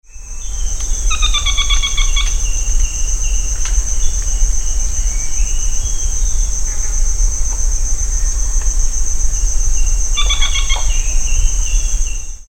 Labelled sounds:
Rufous Twistwing (Cnipodectes superrufus)
- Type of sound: Call
- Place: Peru ARCC, Madre de Dios, Peru
- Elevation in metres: 150
- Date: 2009-07-29 16:00